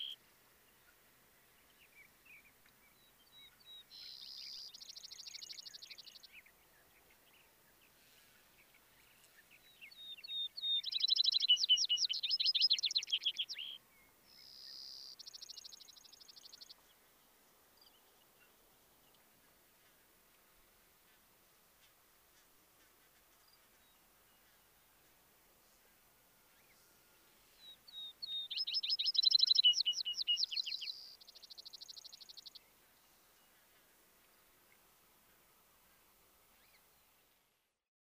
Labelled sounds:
Vesper Sparrow (Pooecetes gramineus)
- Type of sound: song